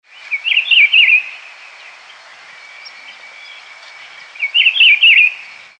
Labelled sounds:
Rufous-browed Peppershrike (Cyclarhis gujanensis)
- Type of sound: song
- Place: Estancia El Cachape, Chaco, Argentina
- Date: 2000-10-14